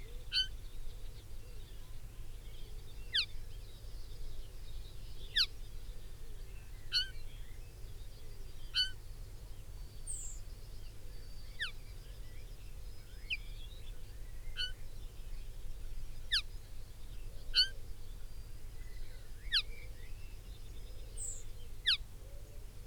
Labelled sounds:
Common Linnet (Linaria cannabina)